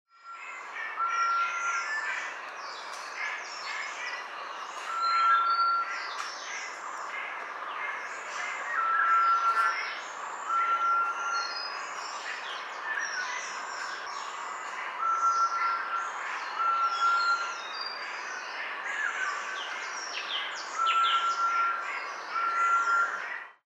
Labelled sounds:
Rufous-throated Partridge (Arborophila rufogularis)
- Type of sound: call
- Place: Eagle Nest, Sessni area and lower, Arrunachal Pradesh, India
- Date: 2018-04-02 07:00